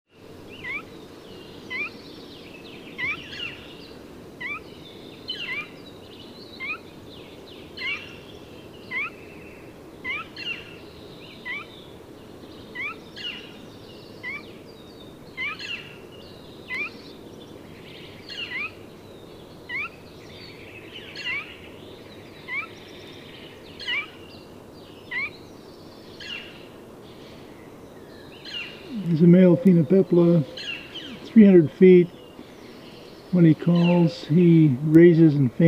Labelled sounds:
Phainopepla (Phainopepla nitens)
- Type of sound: call
- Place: Prescott Valley, Arizona, USA, United States
- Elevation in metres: 1600
- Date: 2002-05-06
- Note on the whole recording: A male Phainopepla calling to a female a couple of feet away. While he calls he leans forward while raising and fanning out his tail. Eventually the female leaves and the mail continues to call and display, but much less frequent